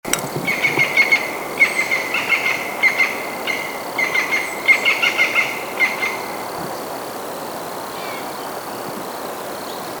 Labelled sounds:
European Green Woodpecker (Picus viridis)
- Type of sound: alarm call, song
- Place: Tailly, Côte-d'Or, Bourgogne Franche-Comté, France
- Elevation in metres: 200
- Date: 2016-08-26 07:00